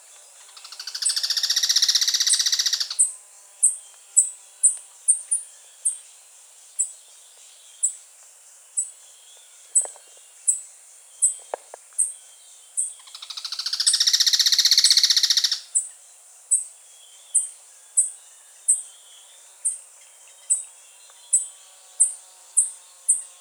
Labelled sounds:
Flammulated Treehunter (Thripadectes flammulatus)
- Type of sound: song
- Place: Nono-Mindo Road, Pichincha, Ecuador
- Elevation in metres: 2300
- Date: 2023-09-21 06:00